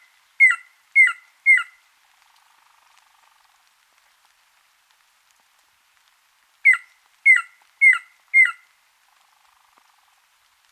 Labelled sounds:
Cajamarca Antpitta (Grallaria cajamarcae)